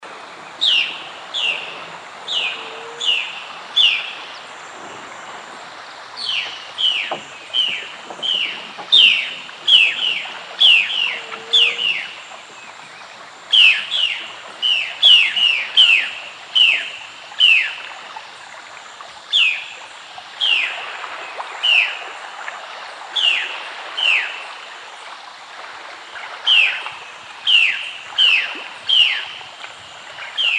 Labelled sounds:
Violaceous Jay (Cyanocorax violaceus)
- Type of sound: call
- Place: Rio Chandless, Parque Estadual Chandless, Manoel Urbano, Acre, Brazil
- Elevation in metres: 190
- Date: 2008-02-19 10:05
- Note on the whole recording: DCB 605-7